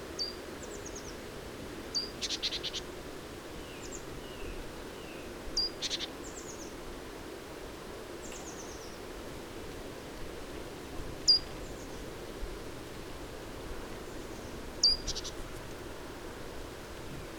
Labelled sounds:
Great Tit (Parus major)